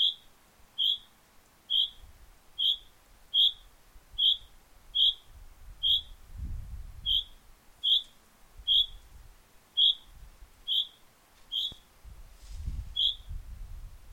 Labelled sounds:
Common Chaffinch (Fringilla coelebs)
- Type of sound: call